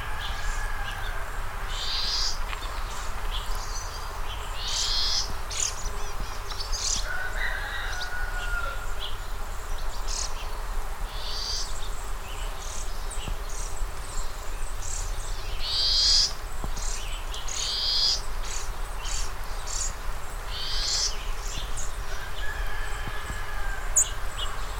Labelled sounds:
Warbling Vireo (Vireo gilvus)
- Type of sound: adult Recorded on a Marantz PMD661 recorder using a Sennheiser ME66 microphone. playback-used:no